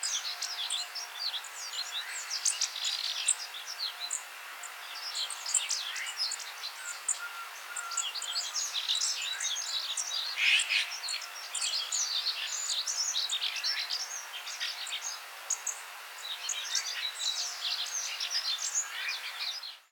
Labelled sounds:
Yellow-throated Bunting (Emberiza elegans)
- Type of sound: call, subsong
- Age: adult
- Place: Seocheon, Chungcheongnam-do, South Korea
- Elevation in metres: 10
- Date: 2019-11-01 08:00